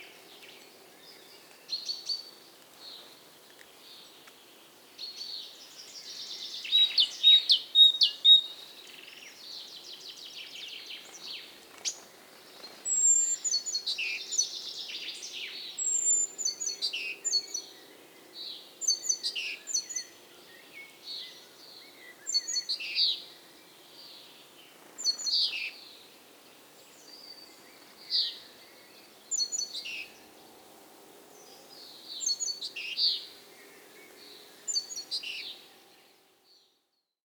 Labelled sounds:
Great Tit (Parus major)